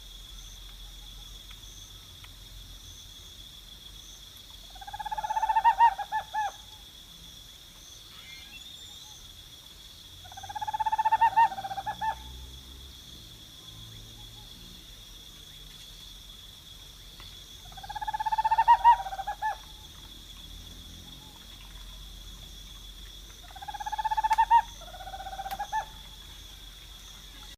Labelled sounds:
Tropical Screech Owl (Megascops choliba)
- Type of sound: song